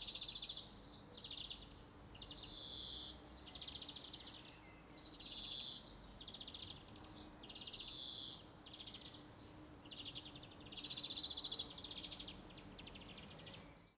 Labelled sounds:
European Greenfinch (Chloris chloris)